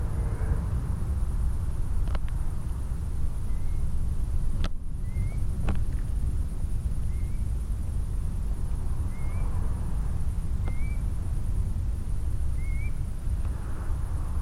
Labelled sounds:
Eurasian Curlew (Numenius arquata)
- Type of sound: nocturnal flight call
- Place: Fléron, Liège, Wallonie, Belgium
- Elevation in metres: 200
- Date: 2022-07-14 02:42